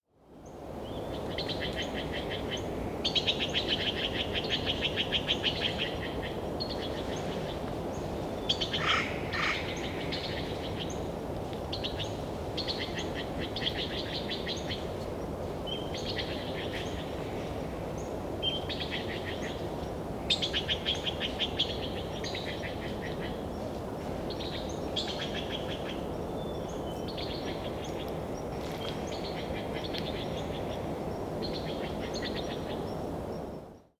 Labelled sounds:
Yellow-billed Blue Magpie (Urocissa flavirostris)
- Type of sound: call
- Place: Langtang National Park (near Thulo Syabru), Rasuwa, Bagmati Province, Nepal
- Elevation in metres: 2000
- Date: 2012-03-16 15:30